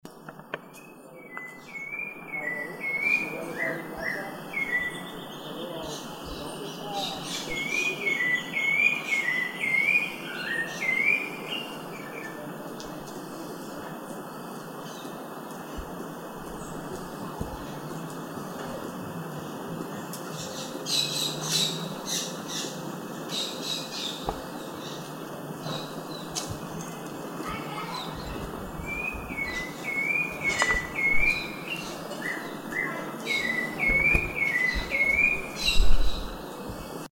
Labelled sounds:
Pale-breasted Thrush (Turdus leucomelas)
- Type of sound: song
- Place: Interlagos, São Paulo, Brazil
- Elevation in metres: 800
- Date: 2010-09-03 06:00